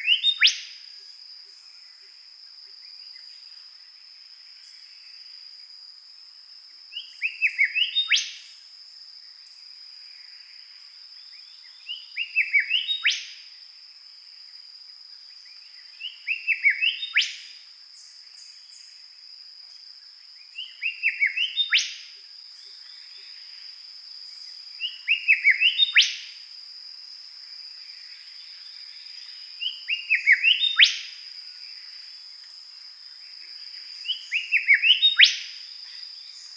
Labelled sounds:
Fiji Whistler (Pachycephala vitiensis)
- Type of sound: song